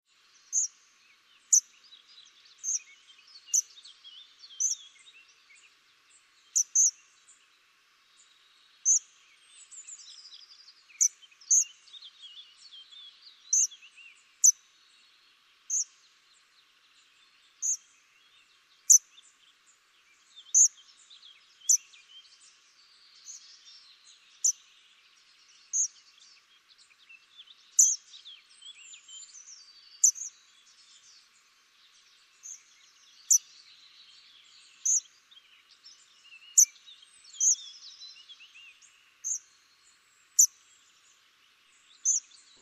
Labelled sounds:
Hawfinch (Coccothraustes coccothraustes)
- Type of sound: call
- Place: Snipebro, Floda, Västergötland, Sweden
- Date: 2008-06-28
- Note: Calls from probable juvenile